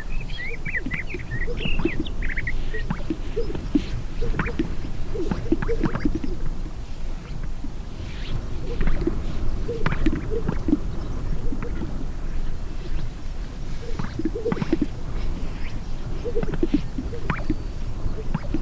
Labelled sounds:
Sage Grouse (Centrocercus urophasianus)
- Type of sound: song